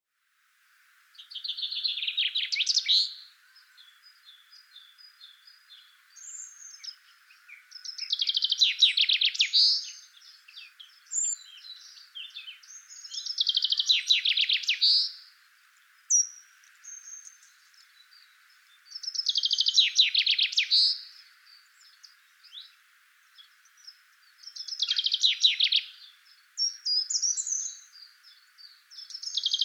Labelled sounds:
Common Chaffinch (Fringilla coelebs)
- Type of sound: song